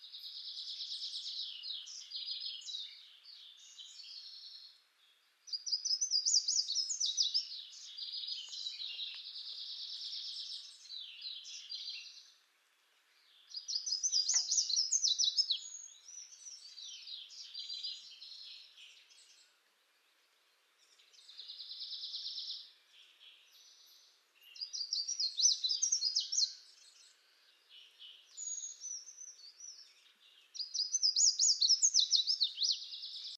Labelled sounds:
Red-faced Warbler (Cardellina rubrifrons)
- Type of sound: song